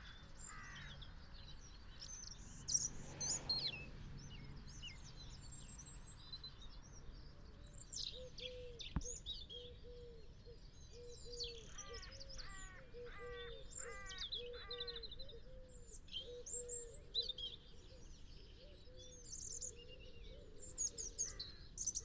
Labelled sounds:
European Robin (Erithacus rubecula)
- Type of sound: song